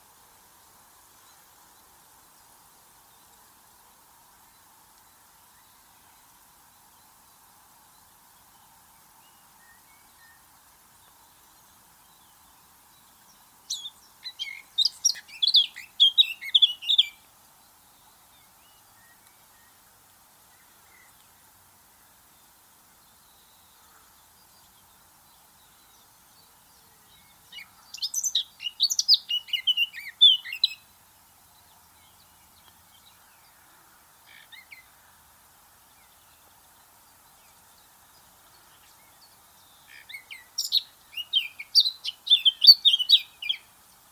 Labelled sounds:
Eurasian Blackcap (Sylvia atricapilla)
- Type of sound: song